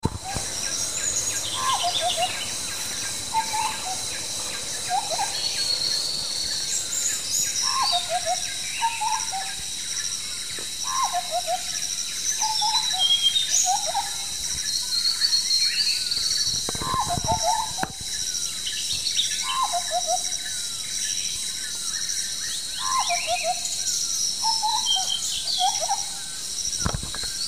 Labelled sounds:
Large Scimitar Babbler (Erythrogenys hypoleucos)
- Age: adult
- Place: Uparhali, Ri-Bhoi, Meghalaya, India
- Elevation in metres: 170
- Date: 2019-03-11 08:30
- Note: Habitat is on a mild elevation of meghalaya, adjacent to rani reserve forest,assam